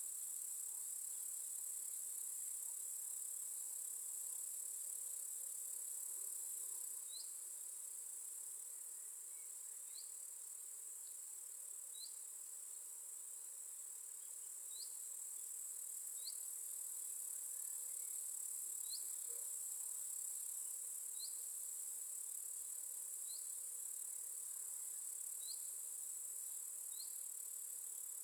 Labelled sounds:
Common Chiffchaff (Phylloscopus collybita)
- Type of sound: call